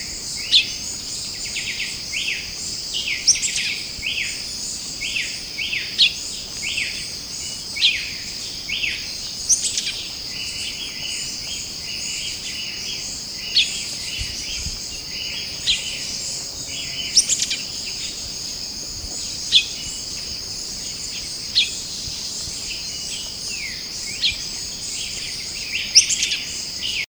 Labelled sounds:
Lemon-rumped Tanager (Ramphocelus icteronotus)